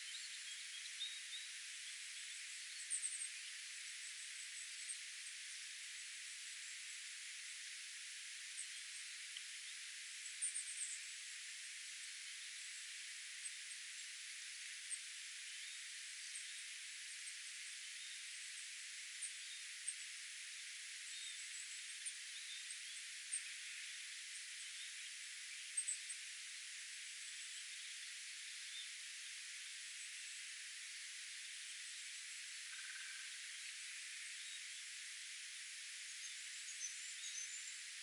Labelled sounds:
Goldcrest (Regulus regulus)